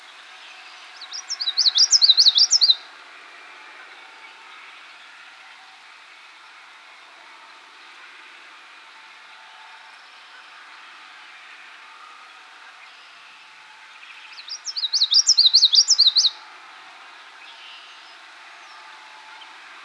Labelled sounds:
Common Yellowthroat (Geothlypis trichas)
- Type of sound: song
- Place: Delaware (near Middletown), New Castle County, Delaware, United States
- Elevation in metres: 0
- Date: 2017-04-29 11:31
- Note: A Common Yellowthroat near the observation deck at the Ashton Tract